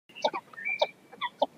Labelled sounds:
Northern Shoveler (Spatula clypeata)
- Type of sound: call
- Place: Oder-Spree (near Spreenhagen), Brandenburg, Germany
- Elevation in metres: 40
- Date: 2016-04-24 05:15